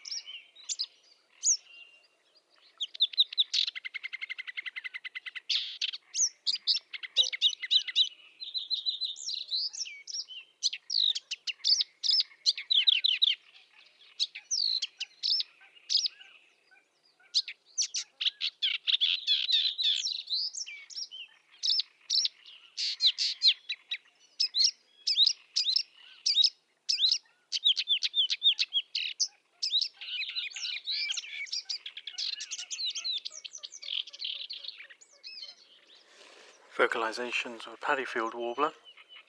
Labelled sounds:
Paddyfield Warbler (Acrocephalus agricola)
- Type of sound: song